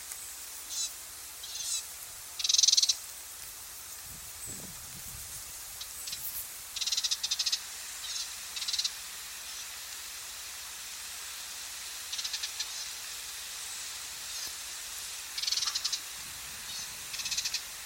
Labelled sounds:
Melodious Warbler (Hippolais polyglotta)
- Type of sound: begging call